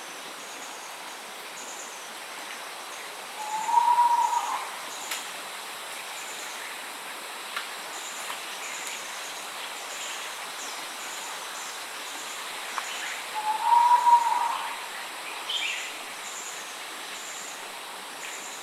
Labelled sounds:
Coral-billed Ground Cuckoo (Carpococcyx renauldi)
- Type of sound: song